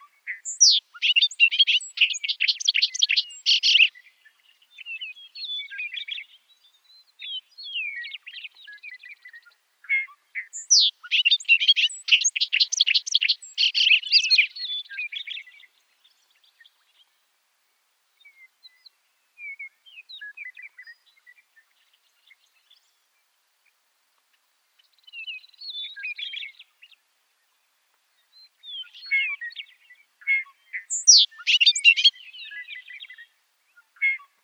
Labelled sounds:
Bobolink (Dolichonyx oryzivorus)
- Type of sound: song